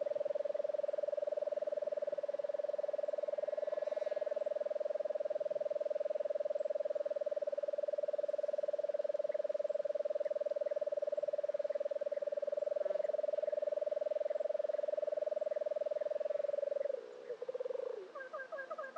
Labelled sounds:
Lesser Nighthawk (Chordeiles acutipennis)